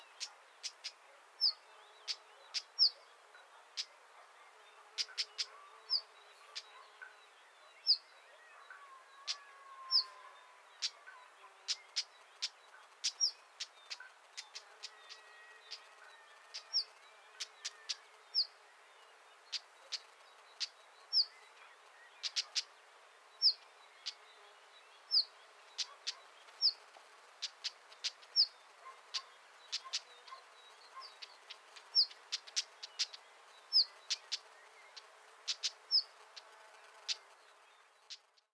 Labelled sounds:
Siberian Stonechat (Saxicola maurus)
- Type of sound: call
- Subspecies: maurus
- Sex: female, male
- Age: adult
- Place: Almaty, Karasay District, Almaty Province, Kazakhstan
- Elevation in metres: 1400
- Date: 2023-06-15 09:00